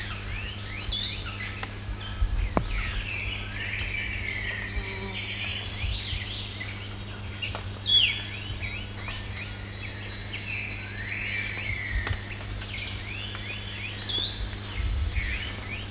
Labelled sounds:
Forest Elaenia (Myiopagis gaimardii)
- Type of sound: call
- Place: Pantiacolla Lodge, Madre de Dios, Peru
- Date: 2001-10-09
- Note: series of two calls. Habitat: Evergreen lowland forest, Terra firme forest. Ref: PC12B565